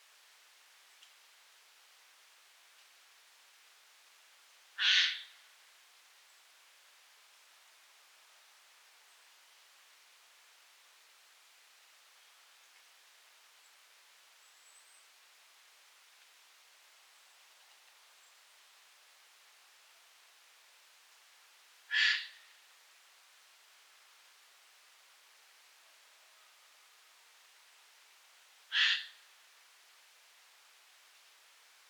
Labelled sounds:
Eurasian Jay (Garrulus glandarius)
- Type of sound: alarm call, call
- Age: adult
- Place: Hagenheimer Wald Süd (near Hofstetten), Landsberg, Oberbayern, Bayern, Germany
- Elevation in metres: 700
- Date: 2021-02-07 07:56
- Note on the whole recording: two kinds of calls. Intervals not shorted. At the end Strix aluco